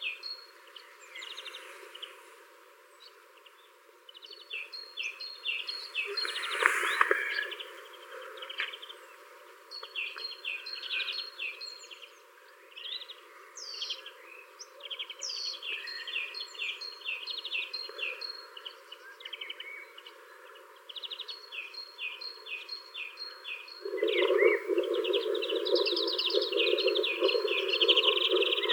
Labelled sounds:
European Greenfinch (Chloris chloris)